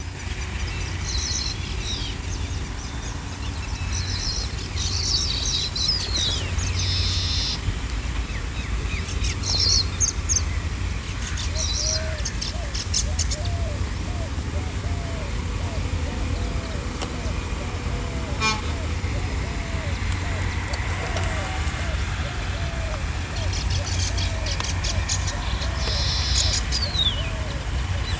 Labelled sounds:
Baya Weaver (Ploceus philippinus)
- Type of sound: call, song, subsong
- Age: adult
- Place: Kadapa, Andhra Pradesh, India
- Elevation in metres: 150
- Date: 2019-06-03 06:30